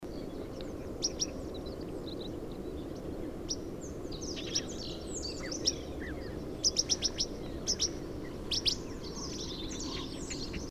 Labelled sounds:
Pale Rosefinch (Carpodacus stoliczkae)
- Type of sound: call
- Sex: male
- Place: Xining, Qinghai, China
- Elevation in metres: 2600
- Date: 2017-07-16 07:00